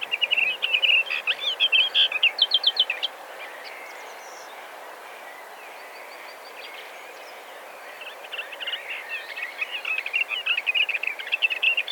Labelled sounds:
Booted Warbler (Iduna caligata)
- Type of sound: song